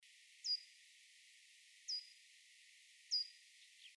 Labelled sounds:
Short-toed Treecreeper (Certhia brachydactyla)
- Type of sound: call
- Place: Sidi Fares, Morocco
- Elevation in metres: 1800
- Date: 2010-04-17 08:00